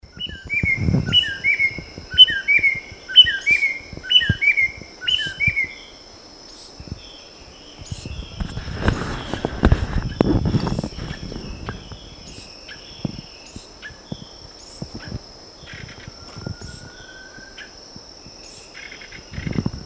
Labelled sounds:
Stripe-breasted Wren (Cantorchilus thoracicus)
- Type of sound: call
- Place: Reserva el Copal, Taus, Jimenez, Cartago, Costa Rica
- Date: 2010-07-18 6:21